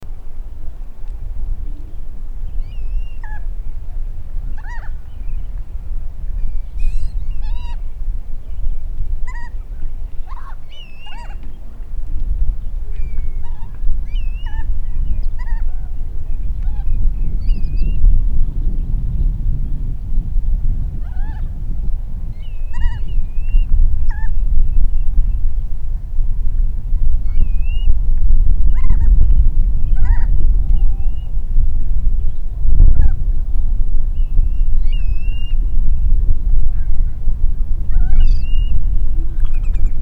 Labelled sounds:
Crab-plover (Dromas ardeola)
- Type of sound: call
- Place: Antsiranana Urban, Antsiranana Province, Madagascar
- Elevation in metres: 0
- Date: 2021-02-25 10:50